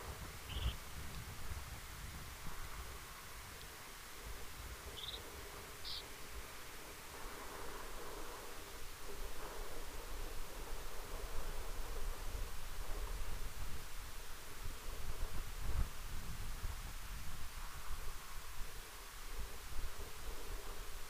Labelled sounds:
Snow Bunting (Plectrophenax nivalis)
- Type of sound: flight call